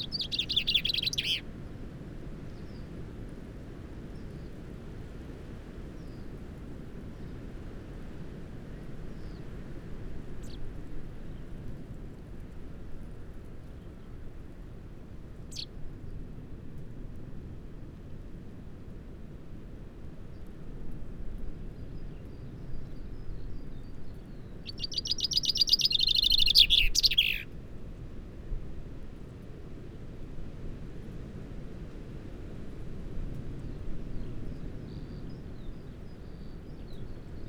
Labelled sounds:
Common Chaffinch (Fringilla coelebs)